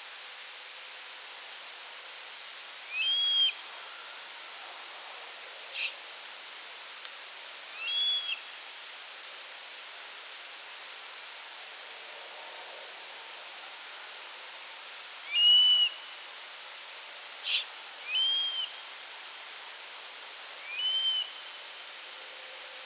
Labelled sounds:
Eurasian Stone-curlew (Burhinus oedicnemus)